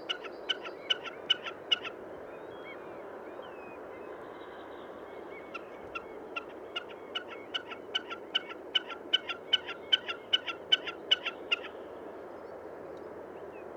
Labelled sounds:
Common Snipe (Gallinago gallinago)